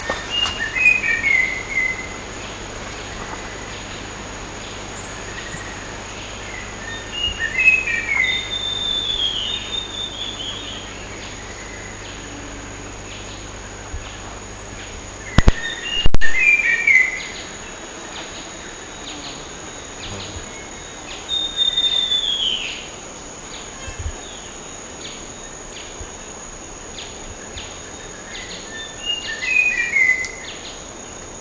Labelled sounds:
Red-crowned Ant Tanager (Habia rubica)
- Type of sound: song
- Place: Bolivia Noel Kempff Mercado National Park, Huanchaca Dos, Bolivia
- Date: 2002-11-17 06:50